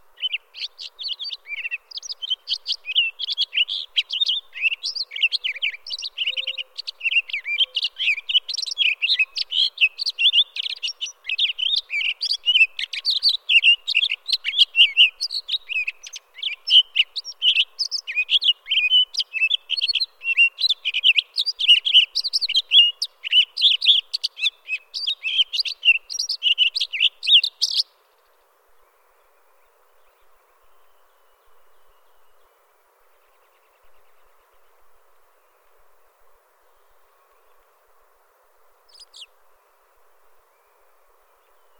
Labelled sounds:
Townsend's Solitaire (Myadestes townsendi)
- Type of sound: song